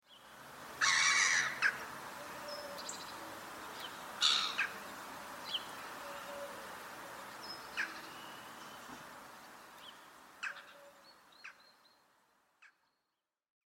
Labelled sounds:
Black-headed Gull (Chroicocephalus ridibundus)
- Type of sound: flight call
- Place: Brederolaan, Eindhoven, Noord-Brabant, Netherlands
- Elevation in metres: 20
- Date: 2022-12-22 09:19